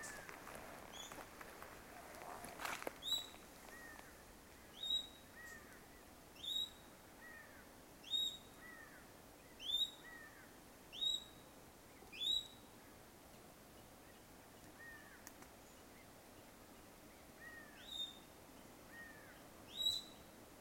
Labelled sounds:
Olivaceous Woodcreeper (Sittasomus griseicapillus)
- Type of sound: call